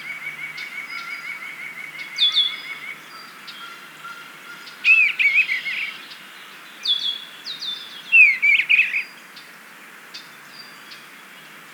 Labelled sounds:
Eastern Bluebird (Sialia sialis)
- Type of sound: song